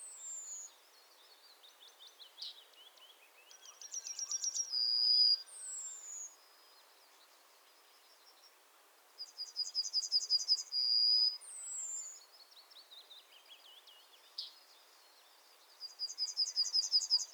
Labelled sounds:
Yellowhammer (Emberiza citrinella)